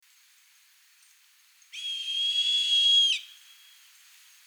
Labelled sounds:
Swainson's Hawk (Buteo swainsoni)
- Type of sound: call
- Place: Lafayette, Boulder, Colorado, United States
- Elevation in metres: 1600
- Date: 2014-08-21 07:46
- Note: A juvenile Swainson's Hawk in a tree along the edge of Waneka Lake